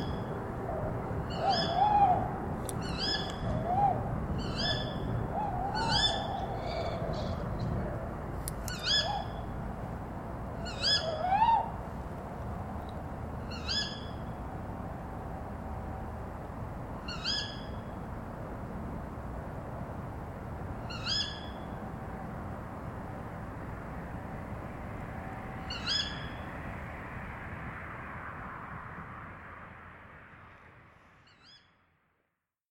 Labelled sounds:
Tawny Owl (Strix aluco)